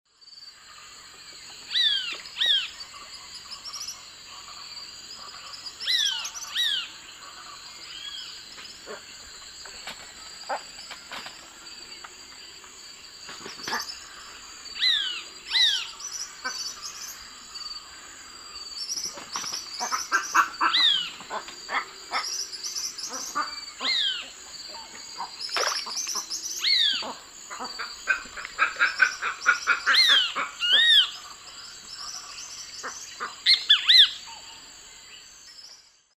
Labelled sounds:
Great Kiskadee (Pitangus sulphuratus)
- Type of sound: dawn song
- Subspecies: sulphuratus
- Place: Orellana: Laguna Añangu ('Napo Wildlife Center'), s-bank Río Napo, Ecuador
- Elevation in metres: 230